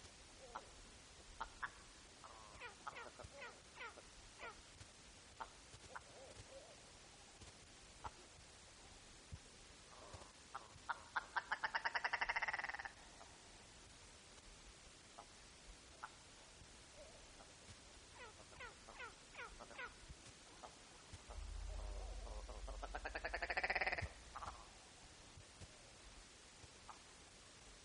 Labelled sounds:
Willow Ptarmigan (Lagopus lagopus)
- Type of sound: call